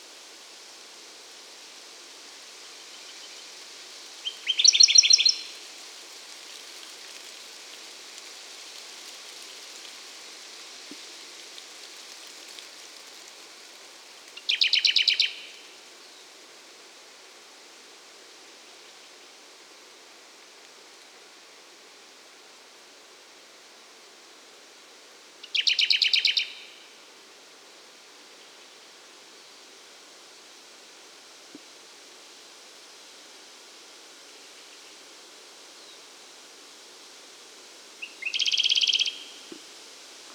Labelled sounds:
Radde's Warbler (Phylloscopus schwarzi)
- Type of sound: song